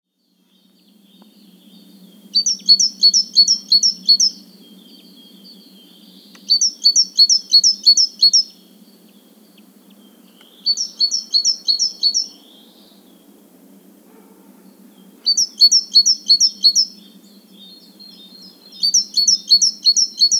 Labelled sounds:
Great Tit (Parus major)
- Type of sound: song
- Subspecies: major
- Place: Melkefoss, Sør-Varanger, Finnmark, Norway
- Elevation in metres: 30
- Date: 2016-04-05 17:57